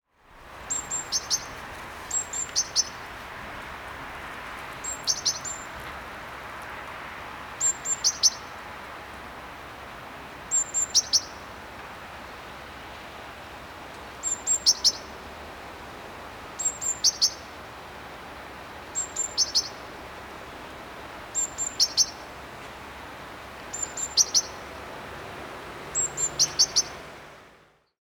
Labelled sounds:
Great Tit (Parus major)
- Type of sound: call
- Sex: male
- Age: adult
- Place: Saintes, Charente-Maritime, Nouvelle-Aquitaine, France
- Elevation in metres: 10
- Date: 2023-01-27 13:50
- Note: High-pass filtered. sd702 + mkh8070